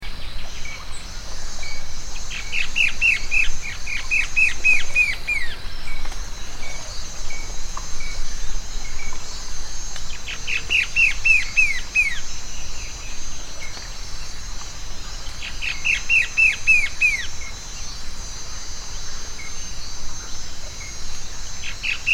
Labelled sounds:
Silvery-flanked Antwren (Myrmotherula luctuosa)
- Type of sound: song
- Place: Reserva Ecológica de Guapi Açu (REGUA), RJ, Brazil
- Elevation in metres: 30
- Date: 2014-09-19 05:32
- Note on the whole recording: Bird singing from short-stature tree growing at edge of large wetland pond at dawn. Signal amplified several dB